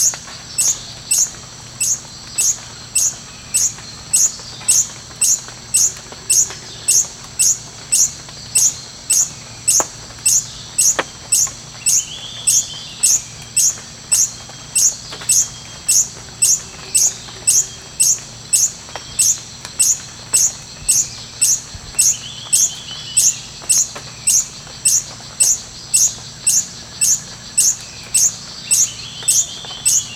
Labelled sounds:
Long-billed Hermit (Phaethornis longirostris)